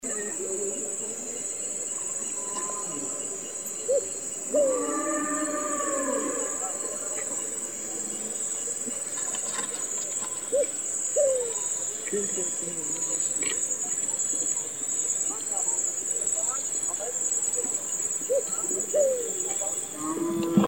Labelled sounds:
Northern White-faced Owl (Ptilopsis leucotis)
- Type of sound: song
- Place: KARFIGUELA, Burkina Faso
- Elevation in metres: 280
- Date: 2012-12-01 18:00